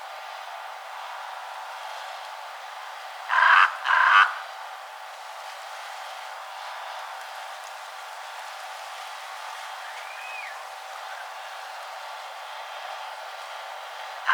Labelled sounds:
Brown-necked Raven (Corvus ruficollis)
- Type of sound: call